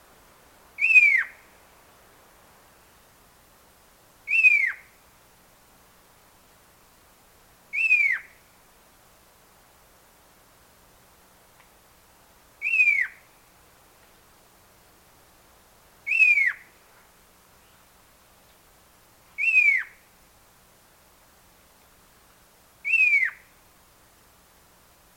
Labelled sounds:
Ocellated Tapaculo (Acropternis orthonyx)